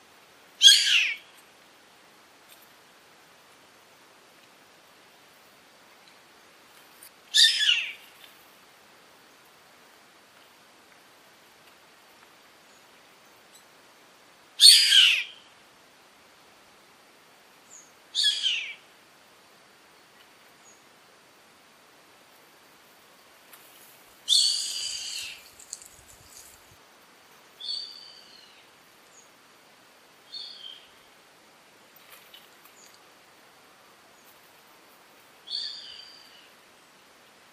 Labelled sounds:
Yellow-headed Caracara (Milvago chimachima)
- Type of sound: call, flight call
- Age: adult
- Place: Urupema. Pousada Rio dos Touros, Santa Catarina, Brazil
- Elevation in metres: 1400
- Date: 2022-05-12 13:51